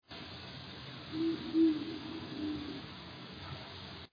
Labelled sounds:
Great Horned Owl (Bubo virginianus)
- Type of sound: call
- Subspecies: nacurutu
- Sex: female, male
- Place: Along Río Guaycurú, Bermejo Department, Chaco Province, Argentina
- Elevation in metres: 60
- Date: 2000-08-21 23:00
- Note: Calls of an owl of unknown sex